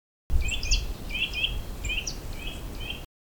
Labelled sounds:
Eurasian Nuthatch (Sitta europaea)
- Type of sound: call
- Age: adult
- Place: Mediaș, Medias, Sibiu, Romania
- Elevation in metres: 320
- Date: 2022-02-19 12:04
- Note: Recording: Zoom F1 + SGH-6 Processing: Normalization and noise reduction (Audacity 3.0.2 on Win10)